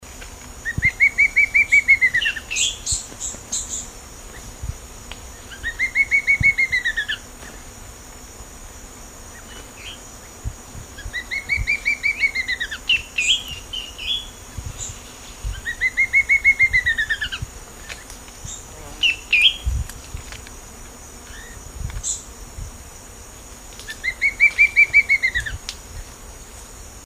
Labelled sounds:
Spot-breasted Antvireo (Dysithamnus stictothorax)
- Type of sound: song
- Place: Vassouras - RJ, Brazil
- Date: 2007-09-01 15:00
- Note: Hotel Galo Vermelho area